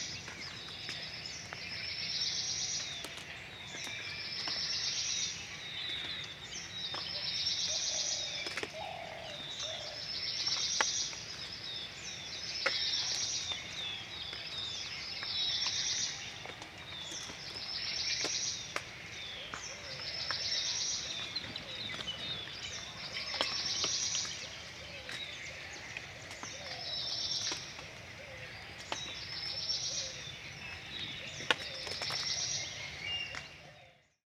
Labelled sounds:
Grey-breasted Prinia (Prinia hodgsonii)
- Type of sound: song